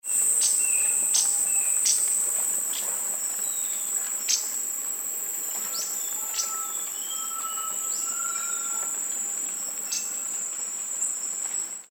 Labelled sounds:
Dusky-faced Tanager (Mitrospingus cassinii)
- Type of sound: call
- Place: El Valle-Utría National Park Trail, Colombia
- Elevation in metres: 30
- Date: 2017-01-29 07:32